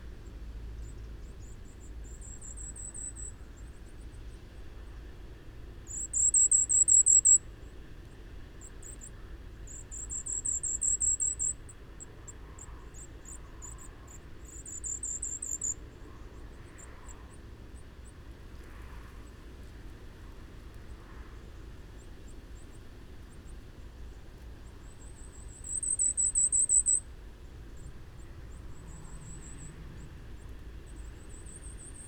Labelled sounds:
Goldcrest (Regulus regulus)
- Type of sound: call
- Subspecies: regulus
- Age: adult
- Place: Ryedale District, (near Helperthorpe), North Yorkshire, England, United Kingdom
- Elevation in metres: 80
- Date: 2019-10-09 08:15
- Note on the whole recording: Goldcrest call ... parabolic ... not filtered ... background noise